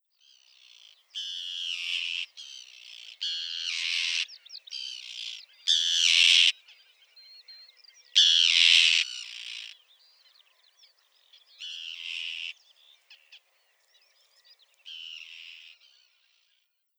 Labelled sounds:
Common Tern (Sterna hirundo)
- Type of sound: call
- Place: La Barre-de-Monts, Vendée, Pays de la Loire, France
- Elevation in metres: 0
- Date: 2021-04-23 07:41